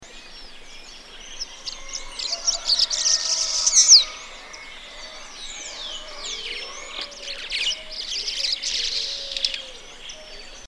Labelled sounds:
Blue-and-white Swallow (Pygochelidon cyanoleuca)
- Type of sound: canto
- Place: Trilha do Portal do Céu, Patrimonio da Penha-ES, Espírito Santo, Brazil
- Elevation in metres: 850
- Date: 2016-09-30 05:40